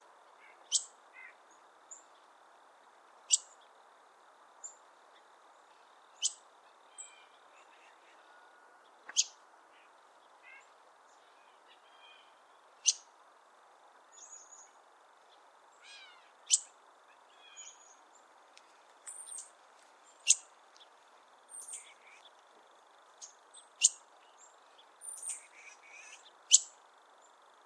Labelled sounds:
Connecticut Warbler (Oporornis agilis)
- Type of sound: call
- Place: Lexington, Middlesex, Massachusetts, United States
- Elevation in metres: 60
- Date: 2013-09-17 07:30
- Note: Moderate noise filtering, high pass filter at 1.5 kHz, some intervals shortened. Found bird in a mixed flock, moving near the ground amongst dense vegetation